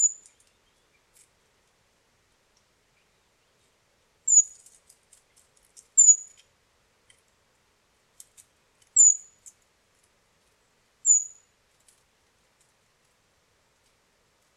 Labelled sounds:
Eurasian Treecreeper (Certhia familiaris)
- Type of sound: call